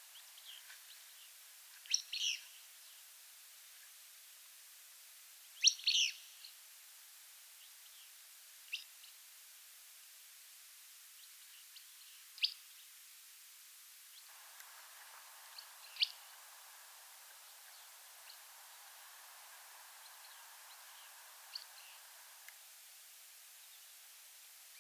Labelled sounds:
Willow Flycatcher (Empidonax traillii)